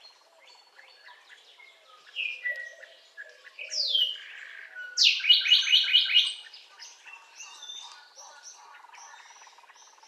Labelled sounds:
Sinaloa Wren (Thryophilus sinaloa)